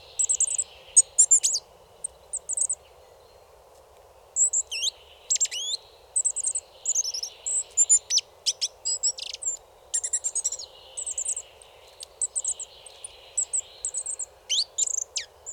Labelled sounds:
Goldcrest (Regulus regulus)